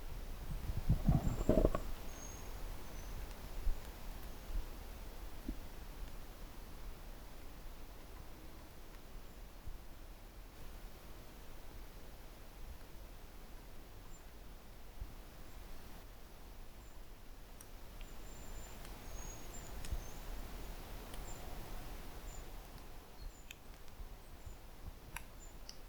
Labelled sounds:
Hazel Grouse (Tetrastes bonasia)
- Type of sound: song
- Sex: male
- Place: Uppsala, Uppsala län, Sweden
- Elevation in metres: 50
- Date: 2020-12-02 10:00